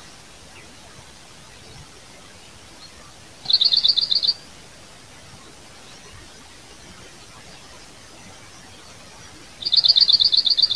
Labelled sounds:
Cirl Bunting (Emberiza cirlus)
- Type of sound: song